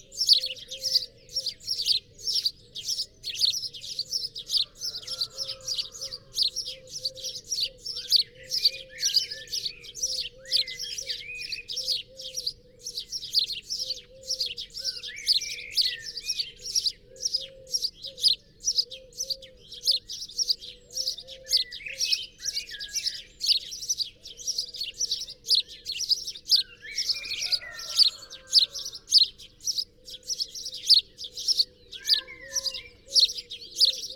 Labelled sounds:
House Sparrow (Passer domesticus)
- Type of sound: call